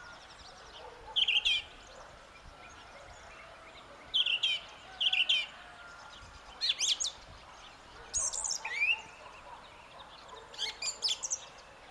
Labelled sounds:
Song Thrush (Turdus philomelos)
- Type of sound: song